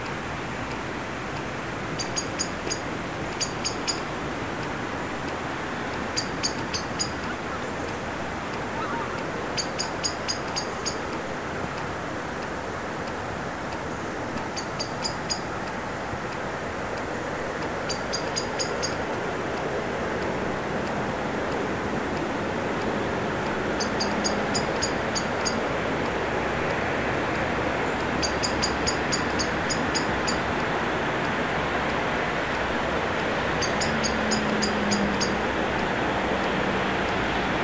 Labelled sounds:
Common Blackbird (Turdus merula)
- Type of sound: call
- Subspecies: merula
- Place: IJsselstein, IJsselstein, Utrecht, Netherlands
- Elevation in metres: 0
- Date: 2020-11-19 06:00